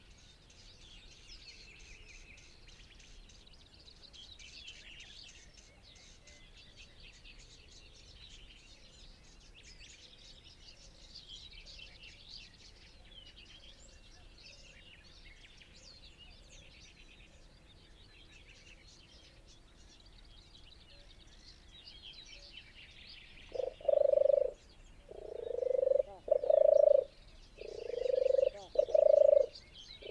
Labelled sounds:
European Turtle Dove (Streptopelia turtur)
- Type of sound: song